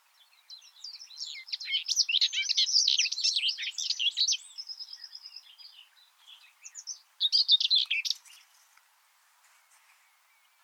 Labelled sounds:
Common Whitethroat (Curruca communis)
- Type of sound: song